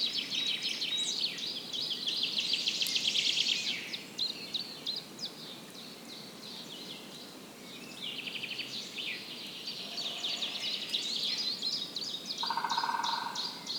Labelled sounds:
Great Spotted Woodpecker (Dendrocopos major)
- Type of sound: drumming